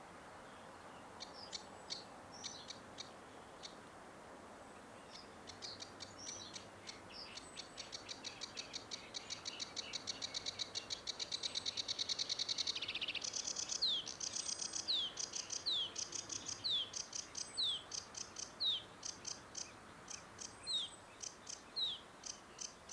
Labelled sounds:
Sedge Warbler (Acrocephalus schoenobaenus)
- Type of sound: song
- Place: Exminster, Devon, England, United Kingdom
- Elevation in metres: 0
- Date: 2019-06-06 06:59
- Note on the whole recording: Recorded on a fine morning at the RSPB nature reserve, Exminster Marshes, with an Olympus LS-12 and Sennheiser ME66 on a tripod. I could see the bird singing from the top of a Hawthorn bush but not well enough to identify it visually. Eq edited below 2000 Hz to reduce road noise